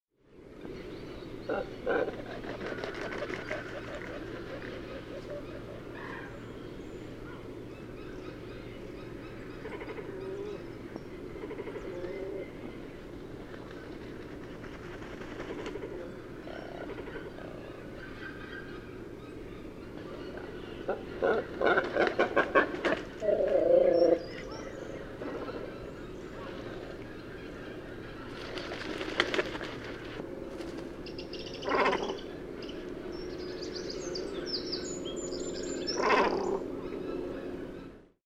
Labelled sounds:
Great Cormorant (Phalacrocorax carbo)
- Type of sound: call
- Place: Woumen, West-Vlaanderen, Belgium
- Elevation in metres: 0
- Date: 2021-03-02 13:30